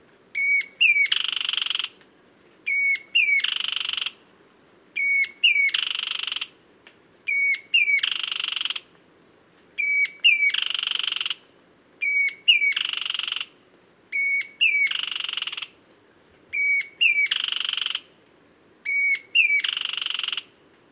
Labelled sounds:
Eastern Woodhaunter (Automolus subulatus)
- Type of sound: song